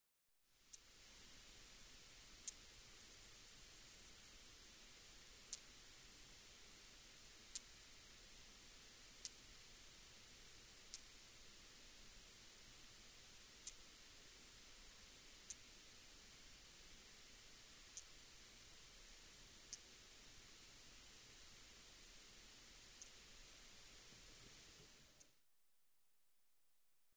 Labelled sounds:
Speckled Bush-cricket (Leptophyes punctatissima)
- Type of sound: song
- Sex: male
- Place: Groesbeek, Groesbeek, Gelderland, Netherlands
- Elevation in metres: 40
- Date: 1993-07-19 22:30